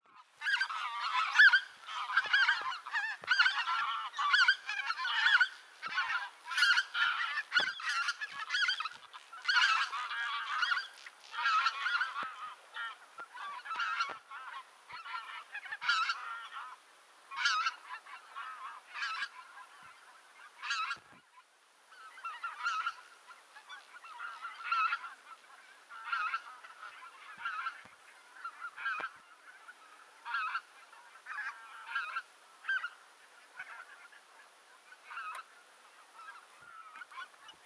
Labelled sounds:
Greater White-fronted Goose (Anser albifrons)
- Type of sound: call
- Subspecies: albifrons
- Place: Prosperpolder, Oost-Vlaanderen, Belgium
- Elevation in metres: 10
- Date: 2021-12-06 11:15
- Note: Small group, some in flight; also a few Greylag Geese in the lot